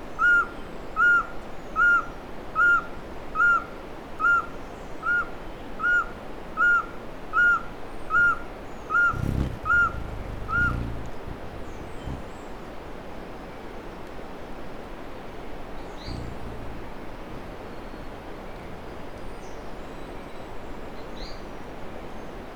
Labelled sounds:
Yungas Pygmy Owl (Glaucidium bolivianum)
- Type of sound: song